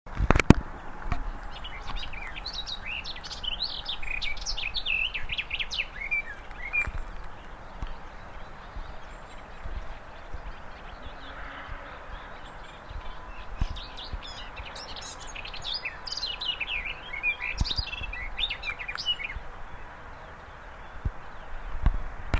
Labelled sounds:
Garden Warbler (Sylvia borin)
- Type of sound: song
- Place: Seedorf, Uri, Uri, Switzerland
- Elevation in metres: 440
- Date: 2015-05-16 08:00